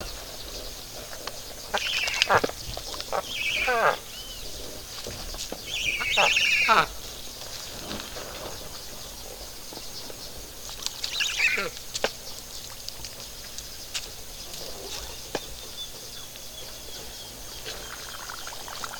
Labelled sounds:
Jabiru (Jabiru mycteria)
- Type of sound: call
- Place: South of Pocone, Mato Grosso, Brazil
- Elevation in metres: 120
- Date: 1993-11-16
- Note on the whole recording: Fledged young, feeding with adults in muddy creek